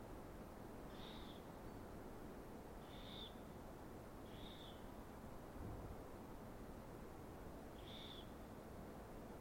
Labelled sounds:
Water Rail (Rallus aquaticus)
- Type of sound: call, flight call, nocturnal flight call
- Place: Filey, North Yorkshire, England, United Kingdom
- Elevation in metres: 40
- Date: 2020-08-15 01:40